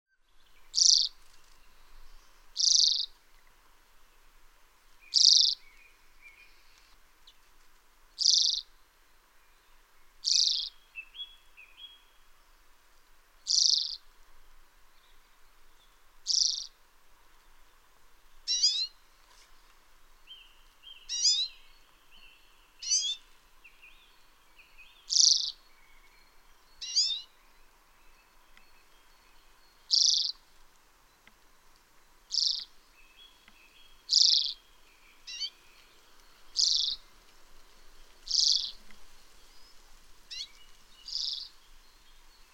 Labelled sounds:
Lesser Redpoll (Acanthis cabaret)
- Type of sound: song
- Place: Wallonie, Belgium
- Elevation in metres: 200
- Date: 2021-03-22 00:00
- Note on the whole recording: Exact location not disclosed